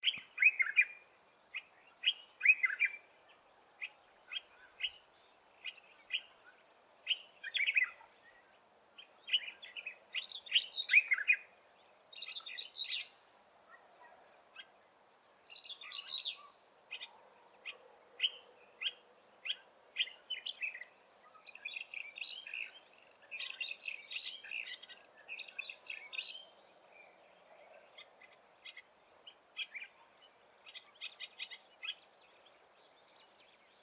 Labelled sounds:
Dark-capped Bulbul (Pycnonotus tricolor)
- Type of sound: song
- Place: Lake Elementaita, Kenya
- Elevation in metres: 1800
- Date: 2015-06-25 18:30